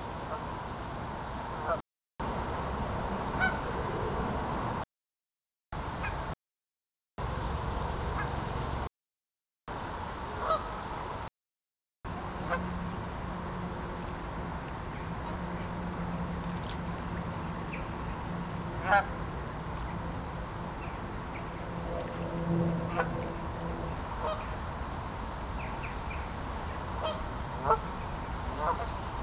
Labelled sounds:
Canada Goose (Branta canadensis)